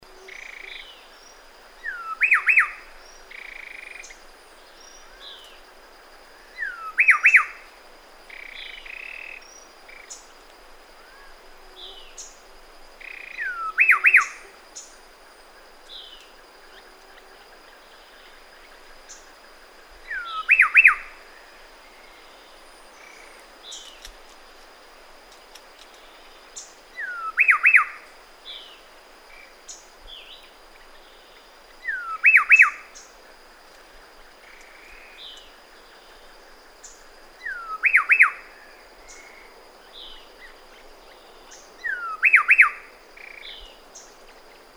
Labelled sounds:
Moustached Wren (Pheugopedius genibarbis)
- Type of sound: canto
- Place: Mata do Pau Ferro, Areia-PB, Paraíba, Brazil
- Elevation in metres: 550
- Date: 2014-09-27 06:30
- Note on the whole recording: perch-height:4m; distance to observer:4m; habitat:Mata Atlântica; recorder:Sony PCM-M10; microphone:Sennheiser ME-066; volume setting:4.; weather:Nublado